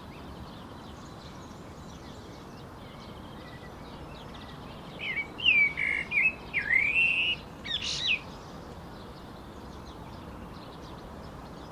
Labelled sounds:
Common Blackbird (Turdus merula)
- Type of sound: song